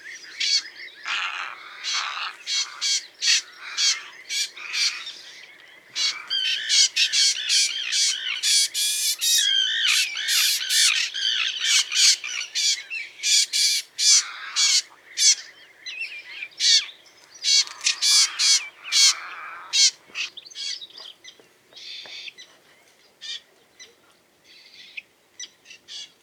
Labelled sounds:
Eurasian Reed Warbler (Acrocephalus scirpaceus)